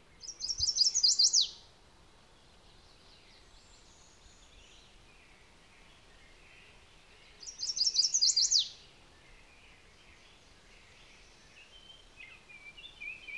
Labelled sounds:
Chestnut-sided Warbler (Setophaga pensylvanica)
- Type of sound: song